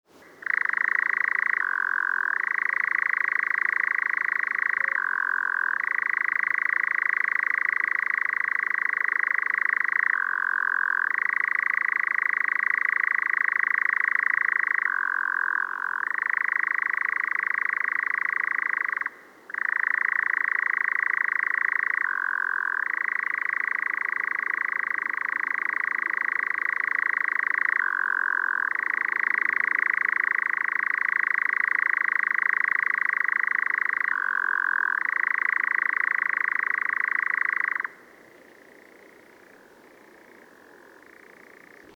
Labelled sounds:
European Nightjar (Caprimulgus europaeus)
- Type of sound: song
- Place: Klevaberget, Mölltorp, Västergötland, Sweden
- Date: 2010-07-05 23:11